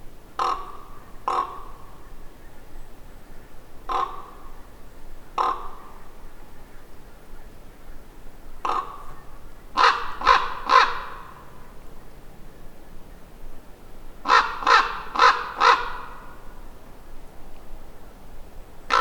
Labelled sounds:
Northern Raven (Corvus corax)
- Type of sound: call